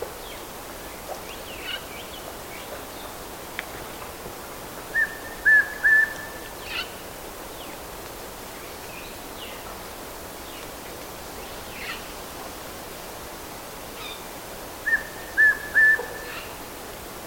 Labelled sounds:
Tawny Antpitta (Grallaria quitensis)